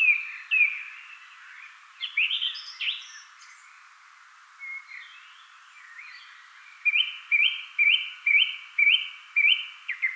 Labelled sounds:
Song Thrush (Turdus philomelos)
- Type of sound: song